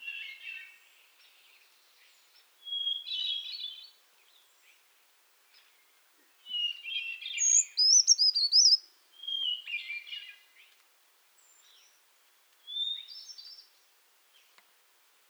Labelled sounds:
Brown Creeper (Certhia americana)
- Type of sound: song